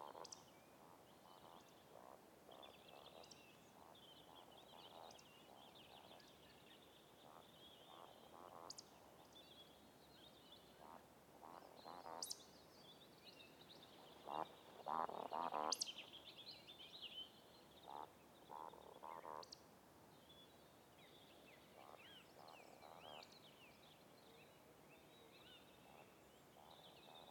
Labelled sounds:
Eurasian Woodcock (Scolopax rusticola)
- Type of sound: song